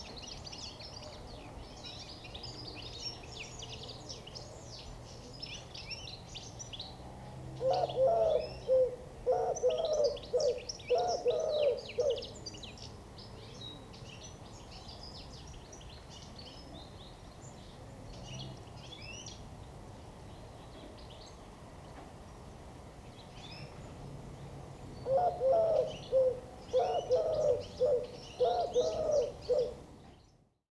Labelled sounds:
Eurasian Collared Dove (Streptopelia decaocto)
- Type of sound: song